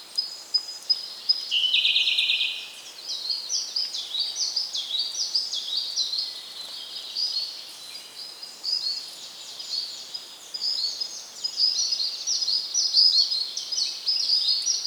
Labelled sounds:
Common Chiffchaff (Phylloscopus collybita)
- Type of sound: song